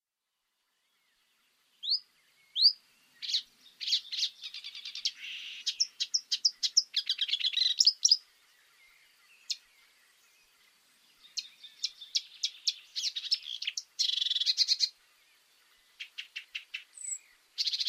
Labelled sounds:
Marsh Warbler (Acrocephalus palustris)
- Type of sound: song
- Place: Le Sappey en Chartreuse, France
- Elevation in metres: 1000
- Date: 2011-06-10 08:30